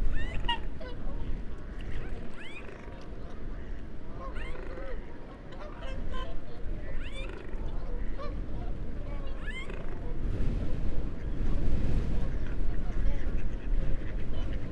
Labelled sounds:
Whooper Swan (Cygnus cygnus)